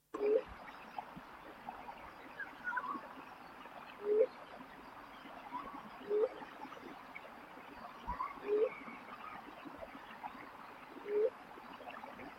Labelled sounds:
Wetar Ground Dove (Pampusana hoedtii)
- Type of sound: song
- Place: Foho Lulik, probably about .5 km from the main road to Indonesia and something like 5 km from the border, East Timor
- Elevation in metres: 5
- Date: 2005-05-03
- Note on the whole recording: Previously published on AVoCet as AV4208. Certainty: seen. ID determined by: 100%. GPS: Google Earth. Habitat: right next to a forest stream, with pretty tall trees. after playback saw a female bird but the bird that was calling is probably a bird that departed slightly before that, which would probably be a male. Yesterday's recording was of a male calling noise reduced